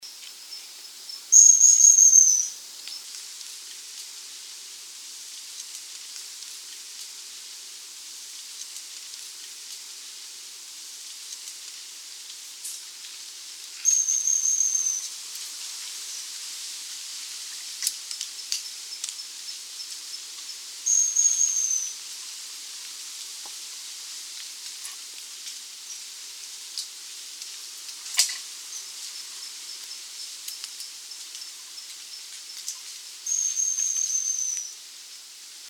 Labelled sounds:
Ochraceous Piculet (Picumnus limae)
- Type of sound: song
- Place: Chapada do Araripe. National Forest above Crato, Brazil
- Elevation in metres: 440
- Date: 2001-11-16 07:07
- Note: dry forest, 15-20m high